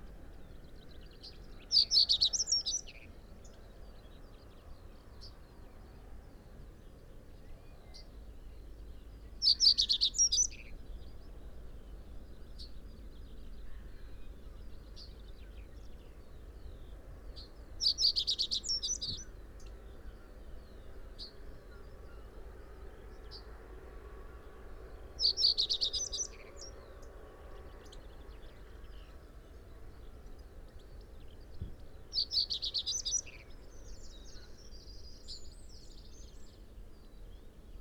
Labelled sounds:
Common Reed Bunting (Emberiza schoeniclus)
- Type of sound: song